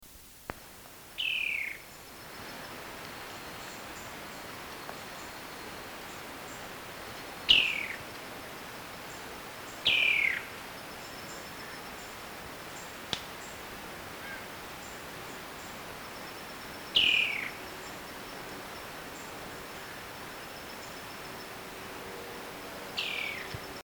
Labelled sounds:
Spot-backed Antshrike (Hypoedaleus guttatus)
- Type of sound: call
- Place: Misiones; Parque Nacional Iguazu, Argentina
- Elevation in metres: 190
- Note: Previously published on AVoCet as AV8014. Certainty: 100%. ID determined by: seen. GPS: Google Earth